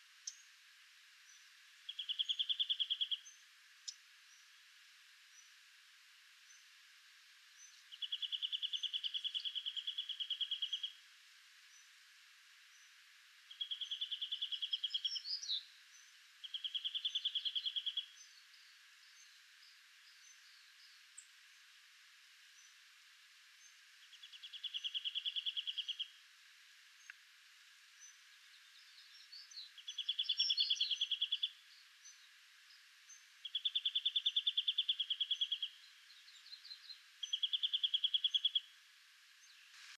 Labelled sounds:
Bridled Titmouse (Baeolophus wollweberi)